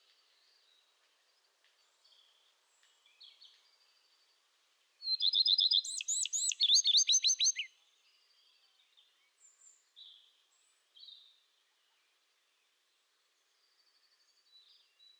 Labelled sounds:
Common Redstart (Phoenicurus phoenicurus)
- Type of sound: song